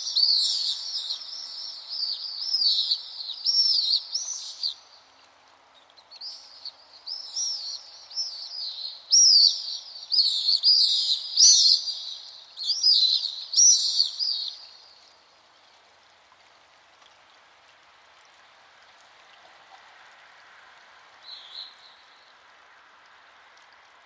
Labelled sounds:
Pallid Swift (Apus pallidus)